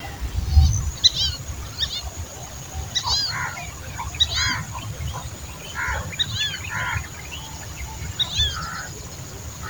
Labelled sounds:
Fulvous Whistling Duck (Dendrocygna bicolor)
- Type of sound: call
- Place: Guduvancheri, Kanchipuram, Tamil Nadu, India
- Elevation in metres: 30
- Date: 2022-02-06 08:00